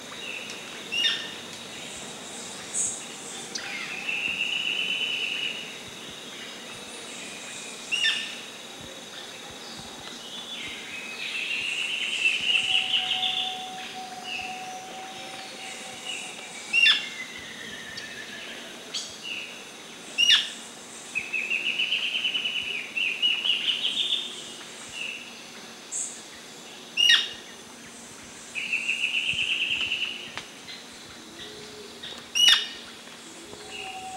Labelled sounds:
Northern Royal Flycatcher (Onychorhynchus mexicanus)
- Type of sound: call
- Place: Bonampak, Chiapas, Mexico
- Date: 2003-04-11 09:45
- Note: ID certainty 100%. (Archiv. tape 164 side A track 21 seq. A)